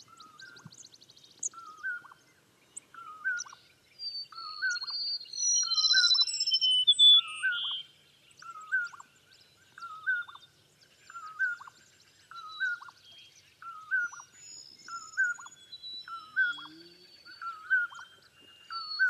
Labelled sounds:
Cassin's Sparrow (Peucaea cassinii)
- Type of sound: song